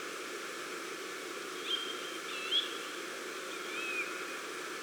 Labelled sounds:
Tawny Owl (Strix aluco)
- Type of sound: alarm call
- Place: Montpellier, Hérault, Languedoc-Roussillon, France
- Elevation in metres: 50
- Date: 2020-04-05 05:54